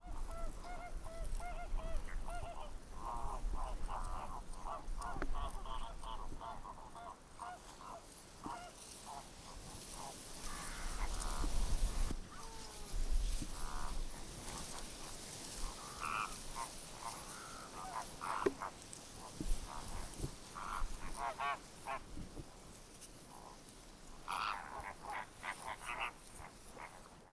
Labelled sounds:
Greater Flamingo (Phoenicopterus roseus)
- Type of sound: call
- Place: Doni Štoj, Opština Ulcinj, Montenegro
- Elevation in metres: 0
- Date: 2018-10-10 11:00